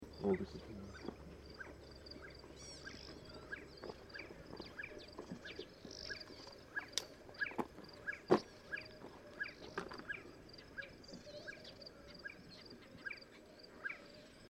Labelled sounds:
Sand Partridge (Ammoperdix heyi)
- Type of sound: song
- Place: Marabah, Ragal Almaa, Aseer Province, Saudi Arabia
- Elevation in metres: 340
- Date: 2022-08-19 07:00